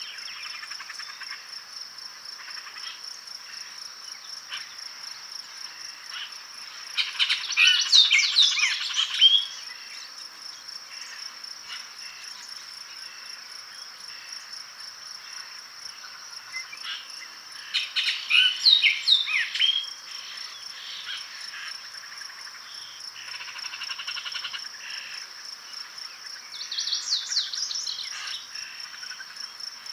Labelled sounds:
Bullock's Oriole (Icterus bullockii)